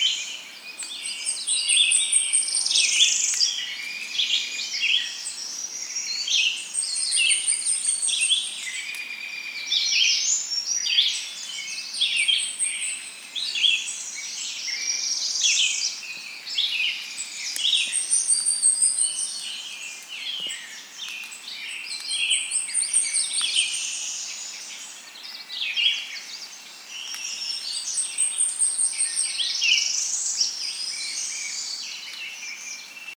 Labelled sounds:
Blackpoll Warbler (Setophaga striata)
- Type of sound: song